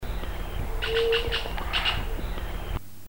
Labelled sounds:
Squirrel Cuckoo (Piaya cayana)
- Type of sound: call
- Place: Reserva Los Besotes_Vereda Los Besotes (Cerro Los Besotes), municipio Valledupar, Cesar, Colombia
- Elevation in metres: 470
- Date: 2001-05-23 10:00